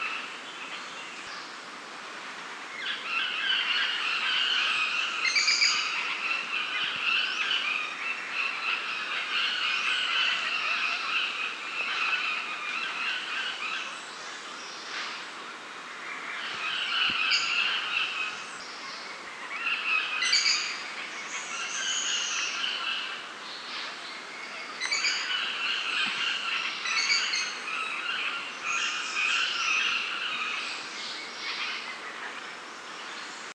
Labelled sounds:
Golden-tailed Parrotlet (Touit surdus)
- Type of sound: flight call